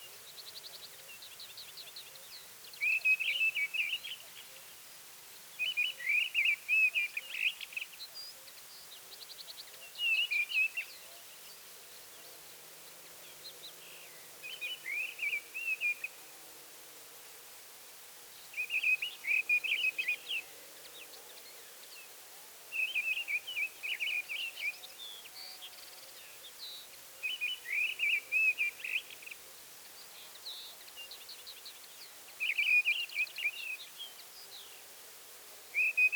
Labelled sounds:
Mistle Thrush (Turdus viscivorus)